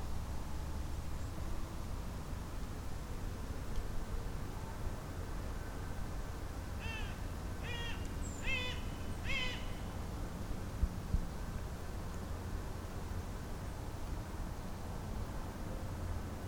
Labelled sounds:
Common Buzzard (Buteo buteo)
- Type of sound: call